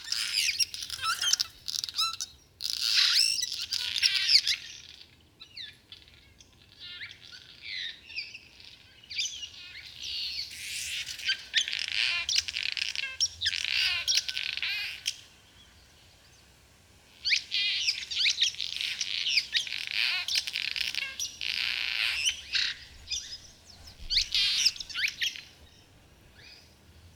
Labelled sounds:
American Cliff Swallow (Petrochelidon pyrrhonota)